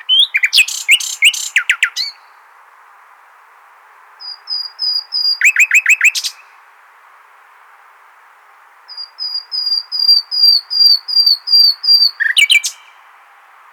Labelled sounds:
Common Nightingale (Luscinia megarhynchos)
- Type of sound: song